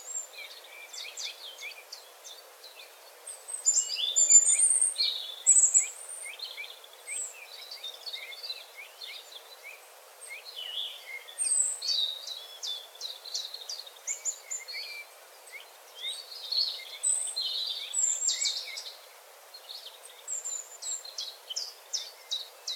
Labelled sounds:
European Robin (Erithacus rubecula)